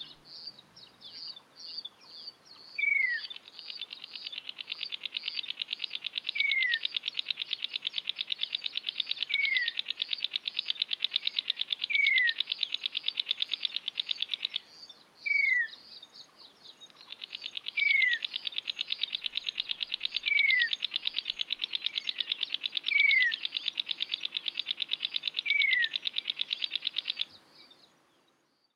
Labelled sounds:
Brown Bush Warbler (Locustella luteoventris)
- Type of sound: song